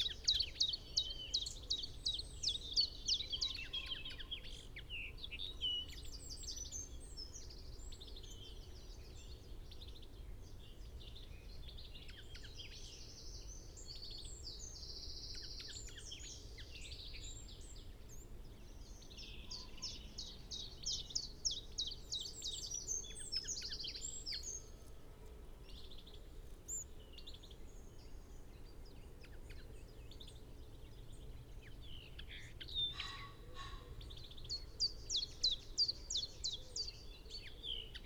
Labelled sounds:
Common Chiffchaff (Phylloscopus collybita)